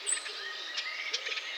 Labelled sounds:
Garden Warbler (Sylvia borin)
- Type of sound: call
- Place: Dampierre-en-Yvelines, Yvelines, Île-de-France, France
- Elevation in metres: 100
- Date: 2020-05-14 05:30